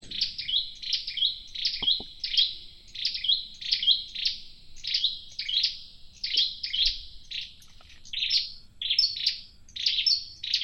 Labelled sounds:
Ashy Tailorbird (Orthotomus ruficeps)
- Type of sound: song
- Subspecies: borneoensis
- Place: Rainforest Discovery Centre, Sandakan, Sabah, Malaysia
- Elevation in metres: 50
- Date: 2016-01-28 12:30